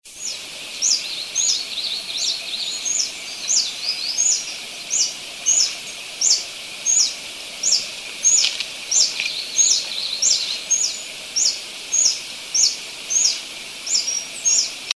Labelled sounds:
Scale-throated Hermit (Phaethornis eurynome)
- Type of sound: song
- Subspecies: eurynome
- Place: Hotel Sao Gotardo, Itamonte, Itamonte, Minas Gerais, Brazil
- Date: 2007-09-23